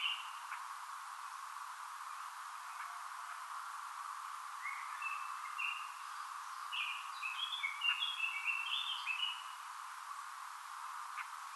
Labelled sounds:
Eurasian Blackcap (Sylvia atricapilla)
- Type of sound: song